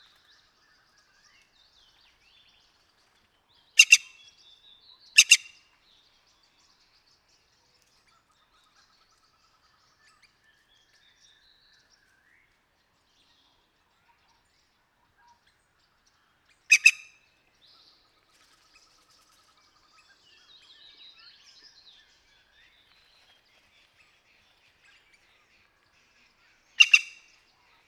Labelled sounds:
White-tailed Jay (Cyanocorax mystacalis)